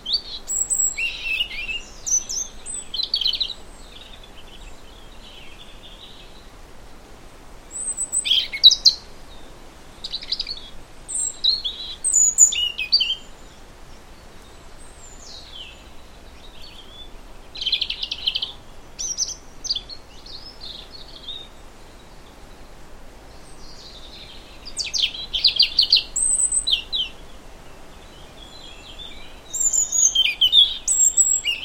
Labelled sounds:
European Robin (Erithacus rubecula)